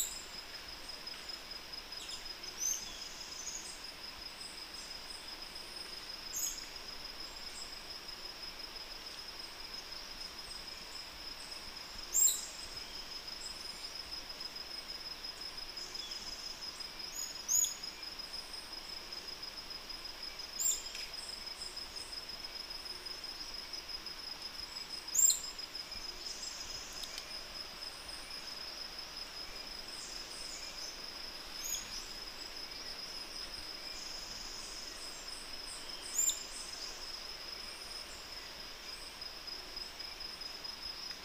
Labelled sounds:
Scarlet-breasted Fruiteater (Pipreola frontalis)